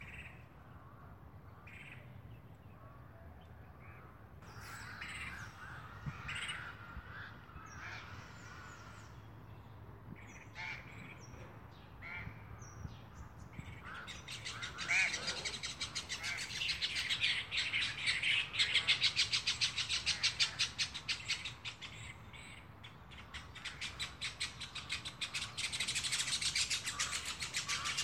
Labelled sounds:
White-headed Barbet (Lybius leucocephalus)
- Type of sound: song
- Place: Nairobi, Nairobi County, Kenya
- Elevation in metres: 1800
- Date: 2017-06-01 10:08
- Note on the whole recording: 3 white-headed barbets seen on a jacaranda tree but I was too much in a hurry to see the other two birds calling out to each other, one in a pine tree and the other near the barbets